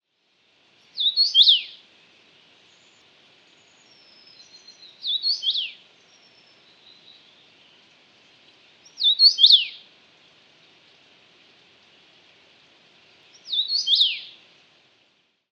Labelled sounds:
Common Rosefinch (Carpodacus erythrinus)
- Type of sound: song
- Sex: male
- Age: juvenile
- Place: Baggböle, Umeå, Västerbottens län, Sweden
- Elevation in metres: 10
- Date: 2023-05-27 07:00